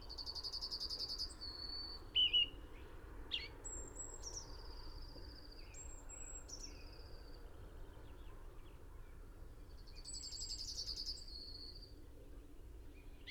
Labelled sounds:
Song Thrush (Turdus philomelos)
- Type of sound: song